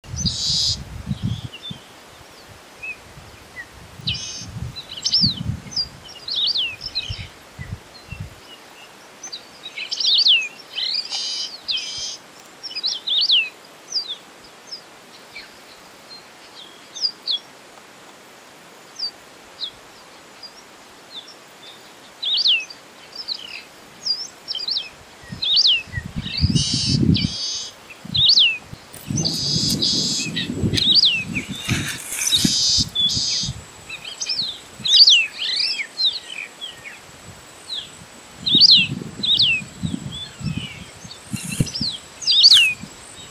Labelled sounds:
Red-breasted Blackbird (Leistes militaris)
- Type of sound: song
- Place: Estreito, Maranhão Fazenda Posse, Brazil
- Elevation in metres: 300
- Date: 2018-07-13 17:08